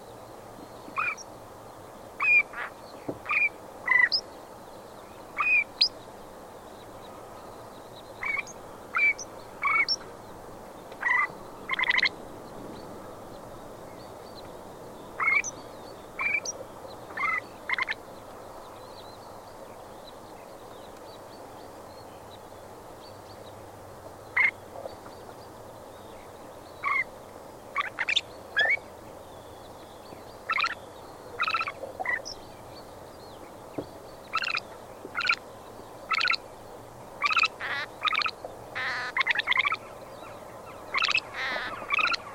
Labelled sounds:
Great Grey Shrike (Lanius excubitor)
- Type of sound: song